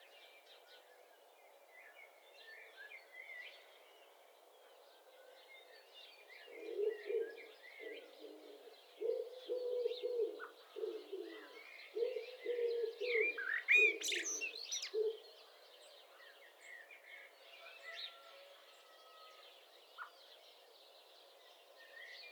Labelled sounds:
Common Blackbird (Turdus merula)
- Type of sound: song